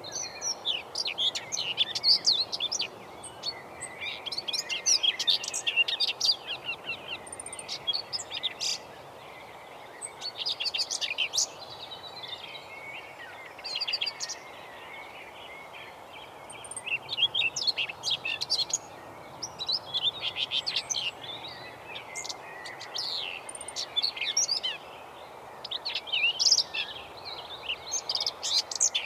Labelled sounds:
Common Whitethroat (Curruca communis)